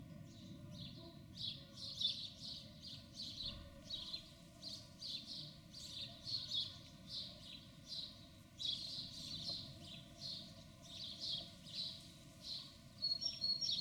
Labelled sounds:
House Sparrow (Passer domesticus)
- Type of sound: begging call, call, song
- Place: diedorf, kursana..domizil..'haus vinzenz'/schwaben, bayern, Germany
- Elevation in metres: 500
- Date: 2023-06-05